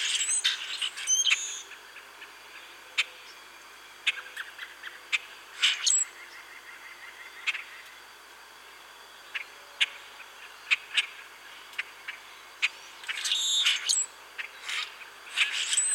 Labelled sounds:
Common Grackle (Quiscalus quiscula)